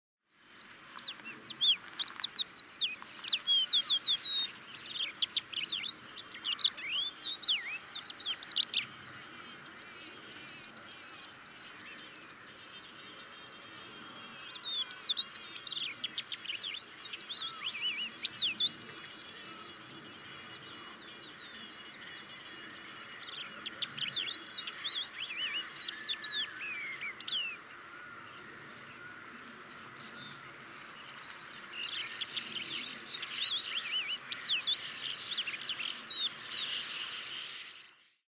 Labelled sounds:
Crested Lark (Galerida cristata)
- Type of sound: song
- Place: Bharatpur, Rajasthan, India
- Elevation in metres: 180
- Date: 2019-02-20 09:30